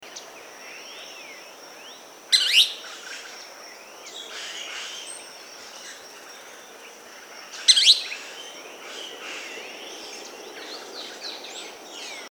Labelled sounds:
Thick-billed Kingbird (Tyrannus crassirostris)
- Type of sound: call
- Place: Cocodrilario de San Blas, Nayarit, Mexico
- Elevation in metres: 20
- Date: 2015-04-11 07:05